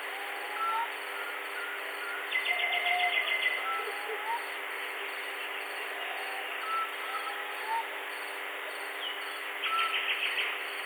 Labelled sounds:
Tawny Owl (Strix aluco)
- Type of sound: song